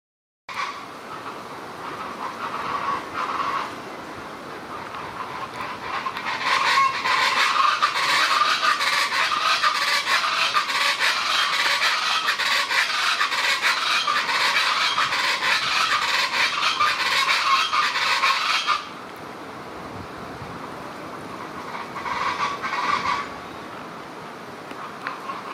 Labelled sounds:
West Mexican Chachalaca (Ortalis poliocephala)
- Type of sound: call
- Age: adult
- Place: Yelapa, Cabo Corrientes, Jalisco, Mexico
- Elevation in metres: 20
- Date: 2021-04-16 09:30